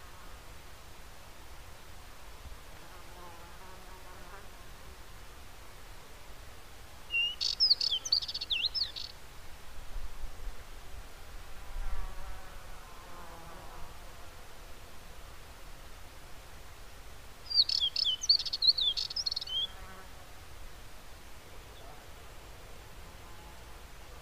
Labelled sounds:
Spectacled Warbler (Curruca conspicillata)
- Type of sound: song